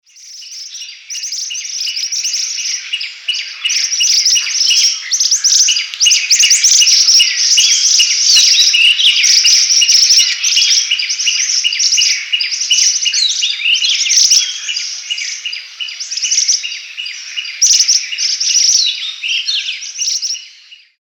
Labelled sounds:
Rosy Minivet (Pericrocotus roseus)
- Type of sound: call
- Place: Chitwan National Park, Nepal
- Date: 2001-03-24